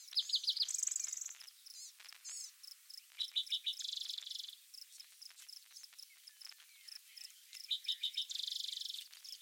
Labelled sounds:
Spotted Towhee (Pipilo maculatus)
- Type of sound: song
- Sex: male
- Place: Rabbit Mountain Park, Longmont, Boulder County, Colorado, United States
- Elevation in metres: 1700
- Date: 2015-07-10